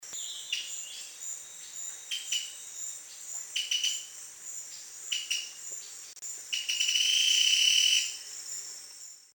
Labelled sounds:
Snethlage's Tody-Tyrant (Hemitriccus minor)
- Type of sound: call, song
- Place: Humaitá, AM. Sítio Boa Fé, Brazil
- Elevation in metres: 80
- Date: 2003-03-31 10:49
- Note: Low flooded woodland on sandy soil in an open marshy area in terra firme forest. 30 min after playback. This vocalisation is quite different from that of pallens north of Amazon